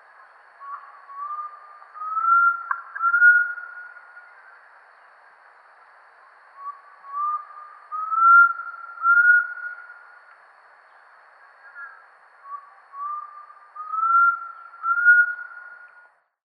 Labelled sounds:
Black Cuckoo (Cuculus clamosus)
- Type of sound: song